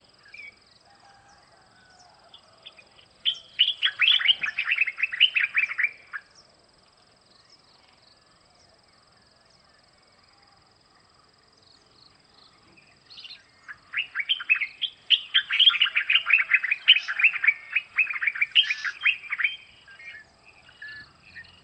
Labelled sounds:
White-browed Bulbul (Pycnonotus luteolus)
- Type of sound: song
- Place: Manipal, Udupi, Karnataka, India
- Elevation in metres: 100
- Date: 2015-12-11 07:30